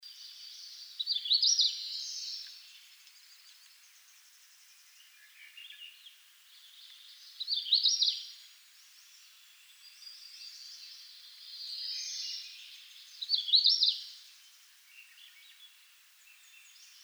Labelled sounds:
Magnolia Warbler (Setophaga magnolia)
- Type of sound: song
- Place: Moberly Lake Provincial Park, near Chetwynd, British Columbia, Canada
- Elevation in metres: 700
- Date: 2014-06-20 06:37
- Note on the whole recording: Individual No 1 recorded here today; singing from high in a dead spruce